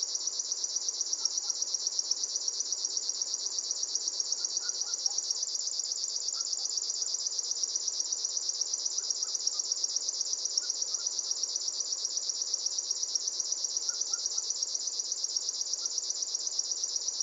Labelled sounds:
River Warbler (Locustella fluviatilis)
- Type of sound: song